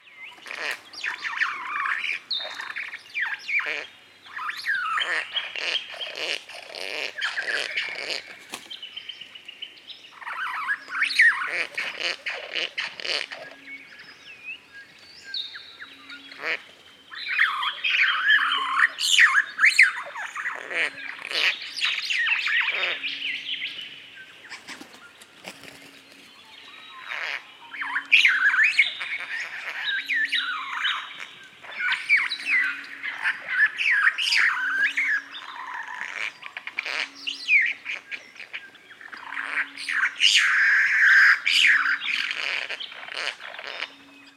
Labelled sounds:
Satin Bowerbird (Ptilonorhynchus violaceus)
- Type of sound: song
- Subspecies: violaceus
- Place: Dunn's Swamp, near Rylstone, NSW, Australia
- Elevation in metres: 650
- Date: 2014-11-04 08:30